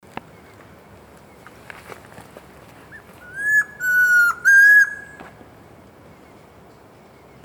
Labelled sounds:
Chestnut-crowned Antpitta (Grallaria ruficapilla)
- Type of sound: song
- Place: La Mucuy, Sierra Nevada NP, Merida, Venezuela
- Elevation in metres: 1700
- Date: 2000-05-11 00:00